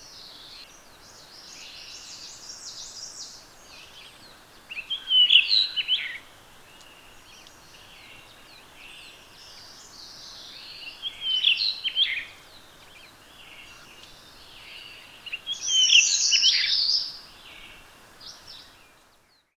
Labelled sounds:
Chestnut-bellied Rock Thrush (Monticola rufiventris)
- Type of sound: song